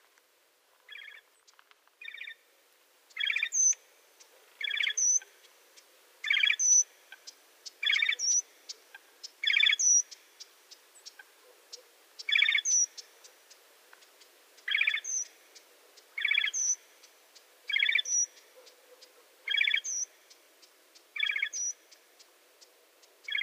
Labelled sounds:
Loggerhead Shrike (Lanius ludovicianus)
- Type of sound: song